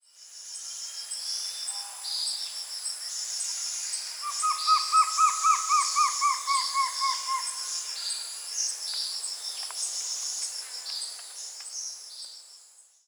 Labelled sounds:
Diard's Trogon (Harpactes diardii)
- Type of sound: song
- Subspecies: diardii
- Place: Panti Bird Sanctuary, Johor, Malaysia
- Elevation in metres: 10
- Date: 2017-06-29 09:00